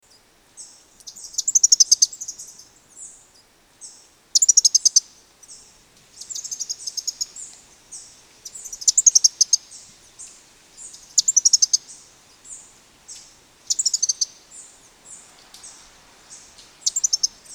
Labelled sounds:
African Dusky Flycatcher (Muscicapa adusta)
- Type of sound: song
- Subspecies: minima
- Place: Bishangari, Lake Langano, Ethiopia
- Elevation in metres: 1600
- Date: 2014-12-28 16:30
- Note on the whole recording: natural vocalizations; songs from one of a pair of birds moving at eye-level in the understory of tall primary forest along a small river